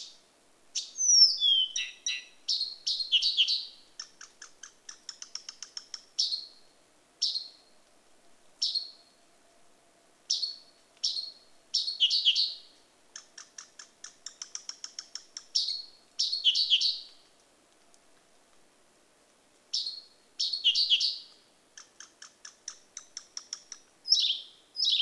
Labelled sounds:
Blyth's Reed Warbler (Acrocephalus dumetorum)